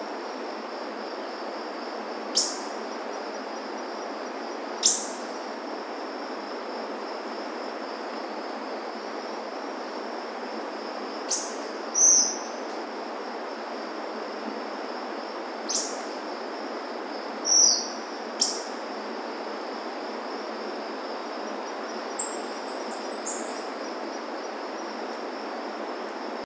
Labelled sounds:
Olive-green Tanager (Orthogonys chloricterus)